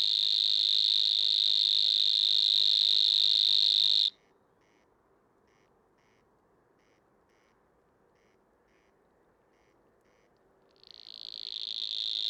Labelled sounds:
Savi's Warbler (Locustella luscinioides)
- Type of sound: song